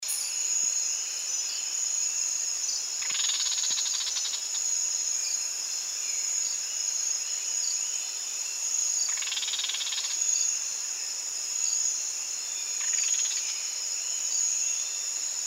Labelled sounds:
Bay Wren (Cantorchilus nigricapillus)
- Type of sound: call, rattle
- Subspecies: schottii
- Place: La Marea, Darien, Panama
- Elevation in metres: 325
- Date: 2009-01-21